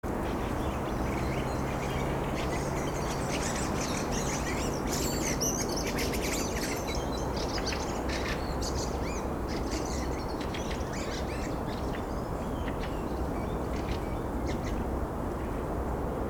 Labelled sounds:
Fieldfare (Turdus pilaris)
- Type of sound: song
- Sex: male
- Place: Cheboksary, gorod Cheboksary, Республика Чувашская - Чувашия, Russian Federation
- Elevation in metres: 190
- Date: 2015-04-16 10:30